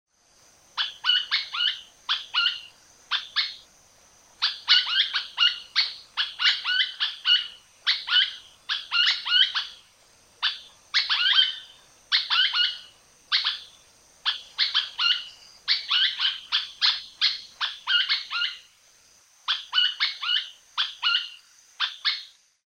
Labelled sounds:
White-eyed Foliage-gleaner (Automolus leucophthalmus)
- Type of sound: alarm call
- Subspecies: sulphurascens
- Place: Yacutinga Lodge, Andresito, Misiones, Argentina
- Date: 2003-03-17